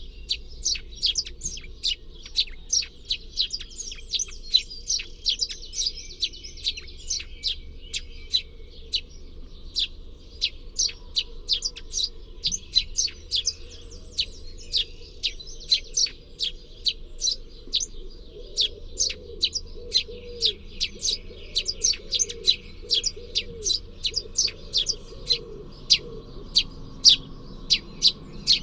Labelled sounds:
Eurasian Tree Sparrow (Passer montanus)
- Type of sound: call